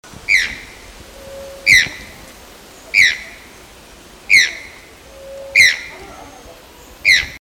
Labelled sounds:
Channel-billed Toucan (Ramphastos vitellinus)
- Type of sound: song?
- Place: Brownsberg, Suriname
- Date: 2004-10-04